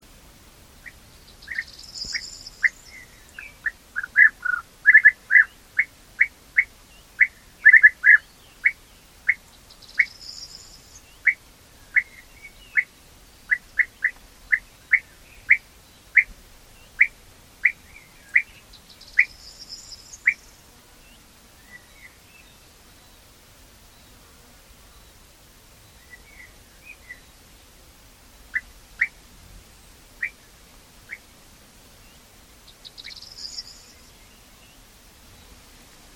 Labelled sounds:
European Bee-eater (Merops apiaster)
- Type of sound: call, song
- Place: Ogledaloto, Strelcha, Pazardzhik Province, Bulgaria
- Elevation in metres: 600
- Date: 2015-06-04 15:42